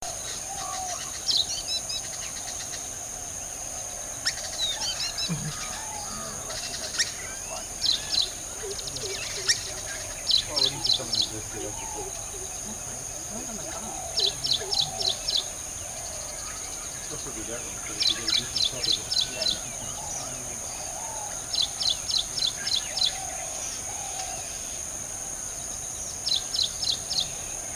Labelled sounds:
Ashy Prinia (Prinia socialis)
- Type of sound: call
- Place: Udawalawe NP, Uva Province, Sri Lanka
- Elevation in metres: 120
- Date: 2019-11-27 10:00